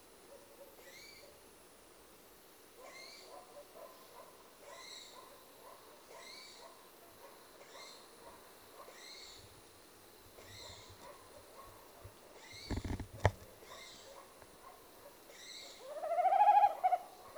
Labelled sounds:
Tawny Owl (Strix aluco)